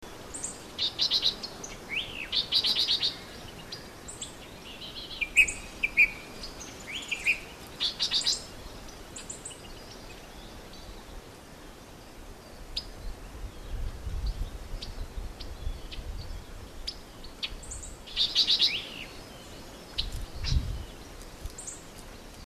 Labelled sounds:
White-backed Black Tit (Melaniparus leuconotus)
- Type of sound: call, song
- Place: Born Free, Menagesha town, Ethiopia
- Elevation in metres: 2611
- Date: 2010-03-14